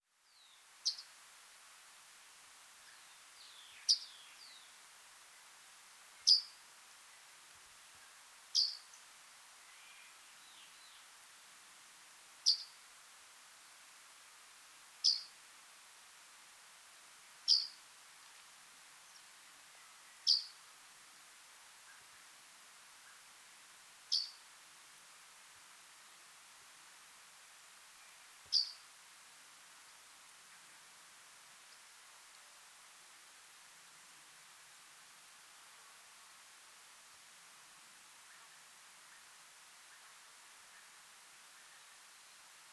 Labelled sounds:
Yellowhammer (Emberiza citrinella)
- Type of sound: call
- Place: Aveleda, Bragança, Bragança District, Portugal
- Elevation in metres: 1400
- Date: 2023-12-17 10:55